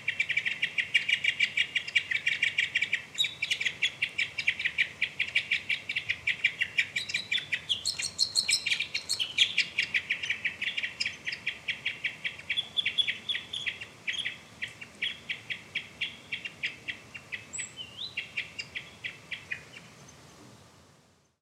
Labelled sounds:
Parrot Crossbill (Loxia pytyopsittacus)
- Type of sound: excitement call